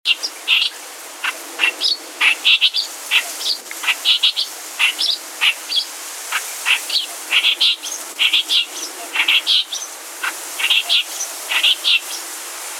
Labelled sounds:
Clamorous Reed Warbler (Acrocephalus stentoreus)
- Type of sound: song
- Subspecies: brunnescens
- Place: Al Jubail, Eastern Province, Saudi Arabia
- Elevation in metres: 10
- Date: 2014-01-12 14:00
- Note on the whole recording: Different individual from xc292606, but still very windy, so in same noisy reedbeds